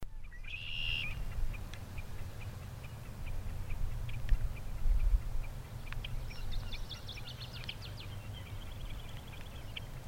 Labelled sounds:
Red-winged Blackbird (Agelaius phoeniceus)
- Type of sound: call, song
- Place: McGee Meadow GNP, Flathead County, Montana, United States
- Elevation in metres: 1200
- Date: 2016-06-16 13:20